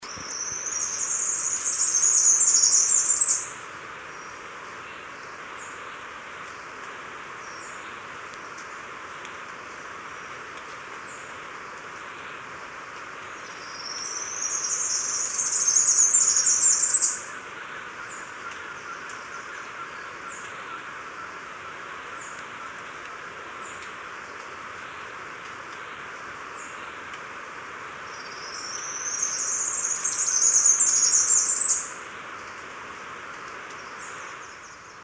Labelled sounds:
Three-striped Warbler (Basileuterus tristriatus)
- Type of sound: song
- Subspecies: daedalus
- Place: Pichincha: 1 km SSW Tandayapa, Ecuador
- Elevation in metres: 1775
- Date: 1994-01-06 06:55